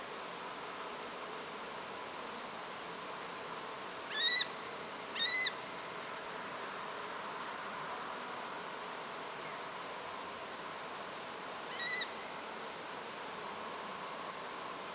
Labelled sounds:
Little Grebe (Tachybaptus ruficollis)
- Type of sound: nocturnal flight call
- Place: Tierp, Tierp Municipality, Uppsala län, Sweden
- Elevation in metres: 30
- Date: 2020-05-03 00:00